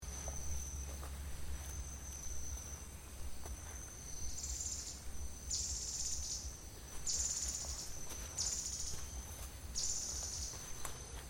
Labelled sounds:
Grey-headed Canary-flycatcher (Culicicapa ceylonensis)
- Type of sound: alarm call
- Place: Teak plantation, Vientiane Prefecture, Laos
- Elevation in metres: 200
- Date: 2018-11-10 18:30